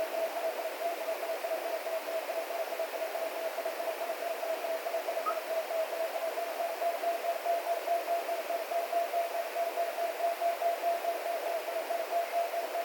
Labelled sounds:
Boreal Owl (Aegolius funereus)